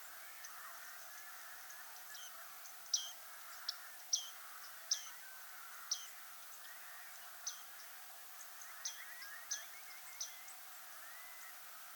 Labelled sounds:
Bearded Reedling (Panurus biarmicus)
- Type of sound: call
- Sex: male
- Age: adult
- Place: Tacumshin Lake (East End), County Wexford, Ireland
- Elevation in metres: 0
- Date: 2024-01-13 08:00